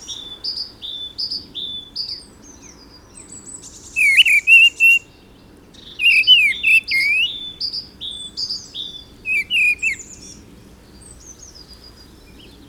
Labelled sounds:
Mistle Thrush (Turdus viscivorus)
- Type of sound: song